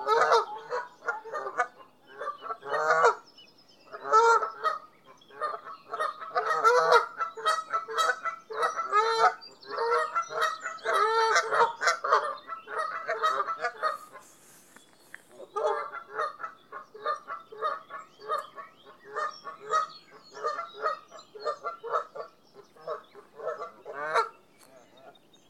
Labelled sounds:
Canada Goose (Branta canadensis)
- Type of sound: call